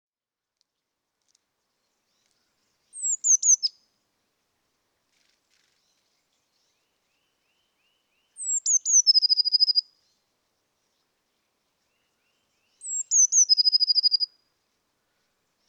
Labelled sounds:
Eurasian Blue Tit (Cyanistes caeruleus)
- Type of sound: song
- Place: Södra Vällan, Falun Municipality, Dalarnas län, Sweden
- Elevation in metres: 180
- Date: 2021-03-13 13:00